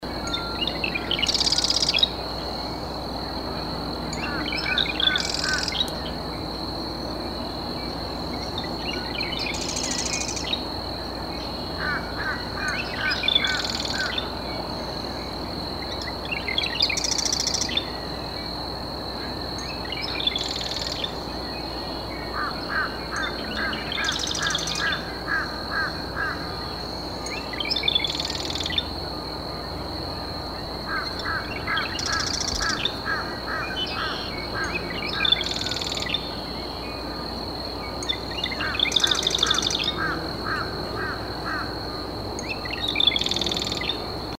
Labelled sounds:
Marsh Wren (Cistothorus palustris)
- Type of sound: song
- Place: United States Robert K. Rees State Park, New Port Richey, Pasco, Florida, United States
- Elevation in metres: 0
- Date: 2013-04-03 08:00